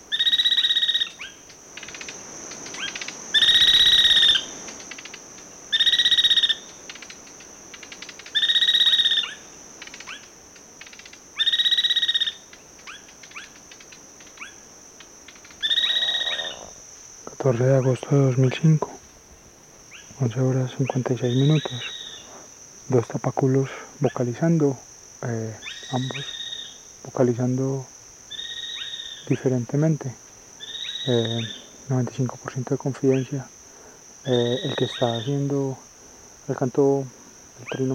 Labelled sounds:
Spillmann's Tapaculo (Scytalopus spillmanni)
- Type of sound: song